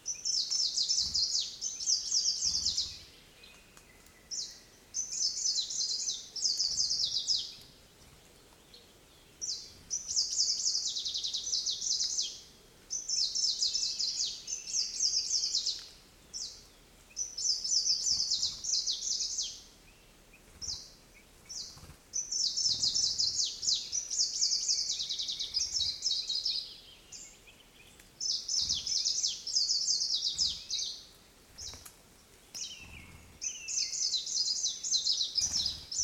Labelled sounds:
Greenish Warbler (Phylloscopus trochiloides)
- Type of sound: song